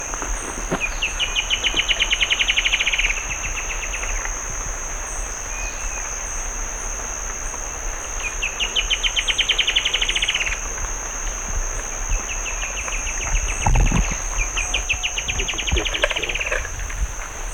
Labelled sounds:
Pygmy Antwren (Myrmotherula brachyura)
- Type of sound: song
- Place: Rio Grande, Sierra de Imataca, Bolivar, Venezuela
- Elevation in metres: 320
- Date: 1994-07-16